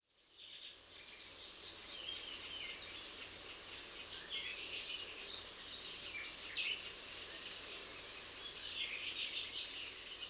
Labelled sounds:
Eurasian Penduline Tit (Remiz pendulinus)
- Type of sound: call
- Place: Vega de Toledo (near Toledo), Toledo, Castile-La Mancha, Spain
- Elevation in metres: 460
- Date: 2023-05-17 09:30